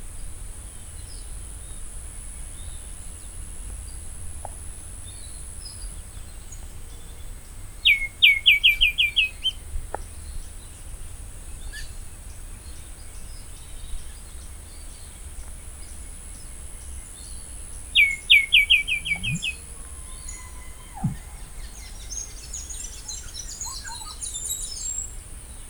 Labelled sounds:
White-winged Becard (Pachyramphus polychopterus)
- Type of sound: song